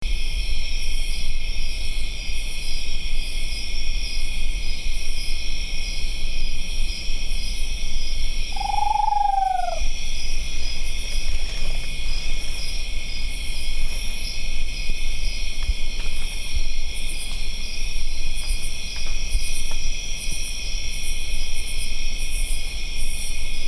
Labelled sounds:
Choco Screech Owl (Megascops centralis)
- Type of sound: song
- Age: adult
- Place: Manuel Cornejo Astorga (Tandapi), Mejia, Pichincha, Ecuador
- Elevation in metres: 850
- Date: 2020-11-15 19:38